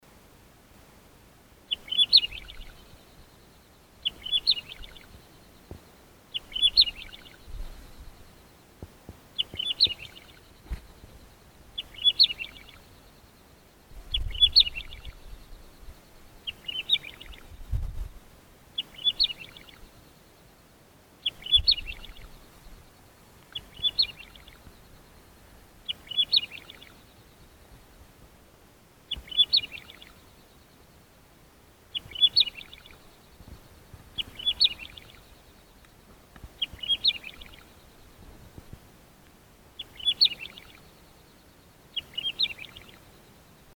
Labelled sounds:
Red Lark (Calendulauda burra)
- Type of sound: song
- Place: Koa Dunes (near Aggeneys), Namakwa, Northern Cape, South Africa
- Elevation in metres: 850
- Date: 2013-09-20 09:00